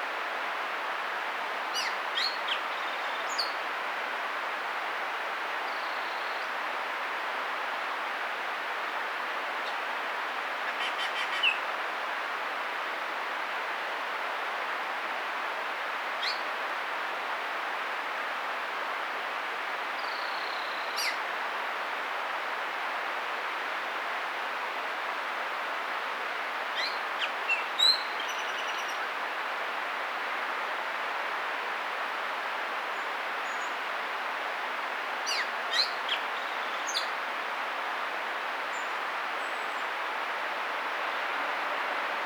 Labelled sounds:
Austral Blackbird (Curaeus curaeus)